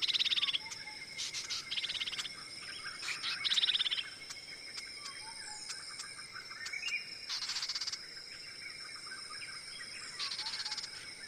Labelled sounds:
Chattering Cisticola (Cisticola anonymus)